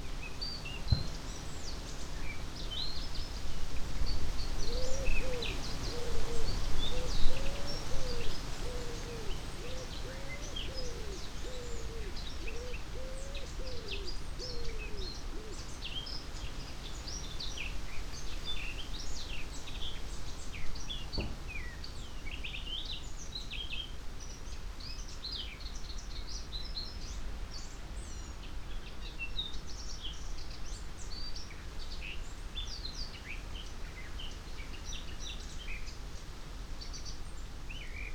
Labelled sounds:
Eurasian Blackcap (Sylvia atricapilla)